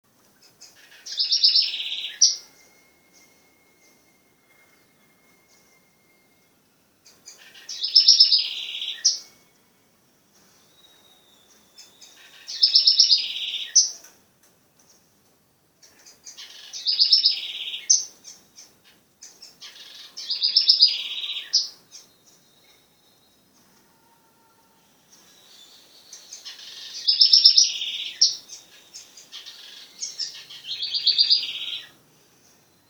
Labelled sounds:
House Wren (Troglodytes aedon)
- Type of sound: song
- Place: Col. Santa Monica, San Pedro Sula, Cortés, Honduras
- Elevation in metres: 80
- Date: 2015-01-22 10:30